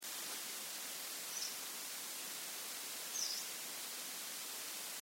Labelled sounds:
Yellow-browed Warbler (Phylloscopus inornatus)
- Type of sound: call
- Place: Kobbeduinen, Schiermonnikoog, Netherlands
- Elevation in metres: 0
- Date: 2010-09-23 11:00